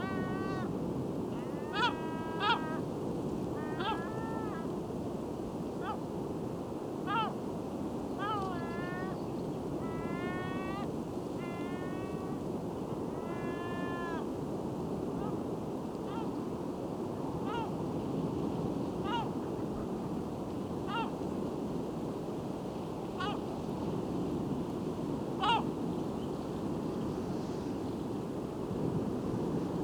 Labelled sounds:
Yellow-legged Gull (Larus michahellis)
- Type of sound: flight call